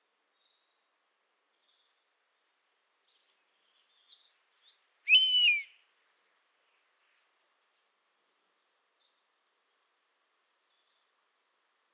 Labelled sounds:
European Honey Buzzard (Pernis apivorus)
- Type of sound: call, flight call
- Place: Les Peupliers (near Ville-d'Avray), Hauts-de-Seine, Île-de-France, France
- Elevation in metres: 150
- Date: 2021-05-04 18:30